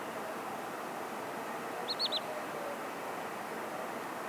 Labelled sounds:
Wood Sandpiper (Tringa glareola)
- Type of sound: call, flight call, nocturnal flight call
- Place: Montpellier, Hérault, Occitanie, France
- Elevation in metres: 30
- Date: 2020-04-11 23:54